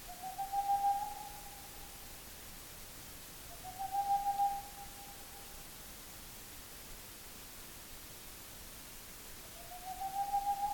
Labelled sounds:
Boreal Owl (Aegolius funereus)
- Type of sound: song